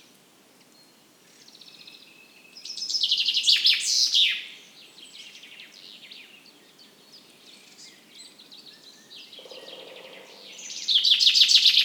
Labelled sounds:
Common Chaffinch (Fringilla coelebs)
- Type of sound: song